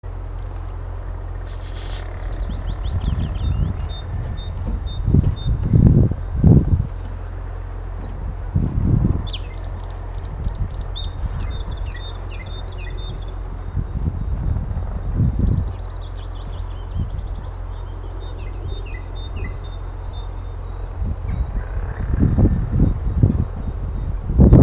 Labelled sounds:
Bluethroat (Luscinia svecica)
- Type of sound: song
- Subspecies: volgae
- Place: Cheboksary, Gorod Cheboksary, Chuvashia, Russian Federation
- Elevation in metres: 150
- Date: 2018-05-14 10:00